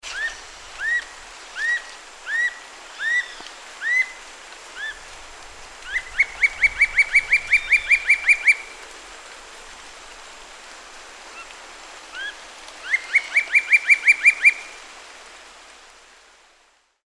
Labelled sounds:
White-eyed Attila (Attila bolivianus)
- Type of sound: canto agitado
- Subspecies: nattereri
- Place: Posto Equador, Brazil
- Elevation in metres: 150
- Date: 2018-07-25 14:20